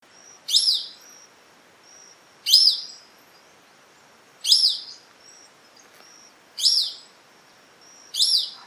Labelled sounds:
Social Flycatcher (Myiozetetes similis)
- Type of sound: song
- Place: Antonina, Parana Pousada Vila Flor Sede Orninthos, Brazil
- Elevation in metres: 120
- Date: 2019-04-13 17:52